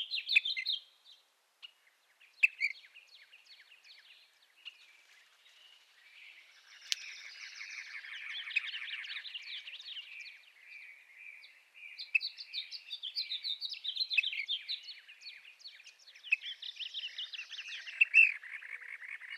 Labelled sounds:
Ash-throated Flycatcher (Myiarchus cinerascens)
- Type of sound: call